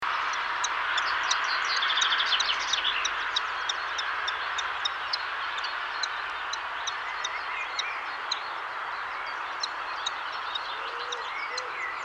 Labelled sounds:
Common Chiffchaff (Phylloscopus collybita)
- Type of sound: call
- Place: Landgoed Twickel Noordelijk deel, Hof van Twente, Overijssel, Netherlands
- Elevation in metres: 20
- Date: 2019-04-20 09:11
- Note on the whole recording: Two types of call. At first, calls made by presumably the male just after copulation. This same call was made before copulation when birds fluttered around each other. (But was not recorded.) Eventually, also the normal "weet" call